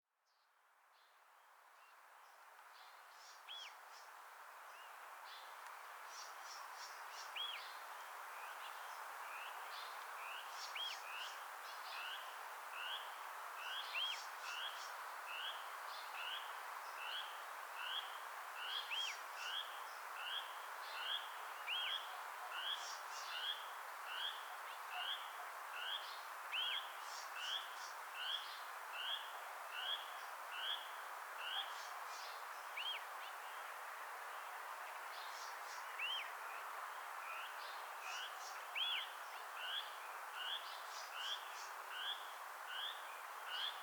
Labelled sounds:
Dusky Tapaculo (Scytalopus fuscus)
- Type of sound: song
- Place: Ex Centro De Tortura Regimiento Tejas Verdes, Chile
- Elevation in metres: 10
- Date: 2021-02-19 07:00